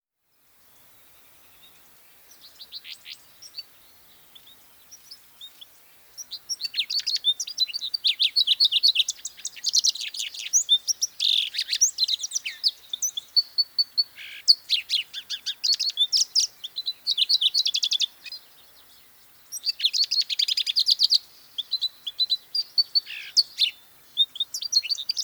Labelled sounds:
Lawrence's Goldfinch (Spinus lawrencei)
- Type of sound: song
- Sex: male
- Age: adult
- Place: Bird and Butterfly Garden, Tijuana River Valley Regional Park, San Diego Co, California, United States
- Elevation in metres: 10
- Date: 2023-03-19 08:33